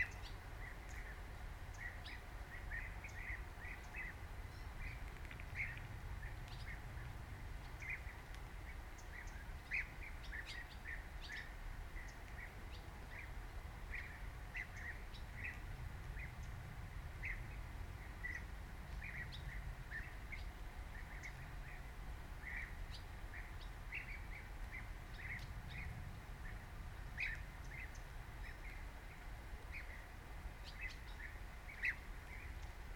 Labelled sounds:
European Bee-eater (Merops apiaster)
- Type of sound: flight call